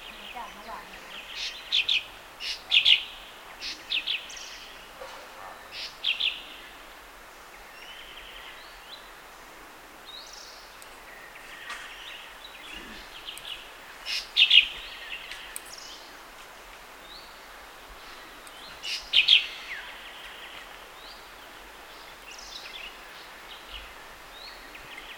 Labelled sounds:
Sultan Tit (Melanochlora sultanea)
- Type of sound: song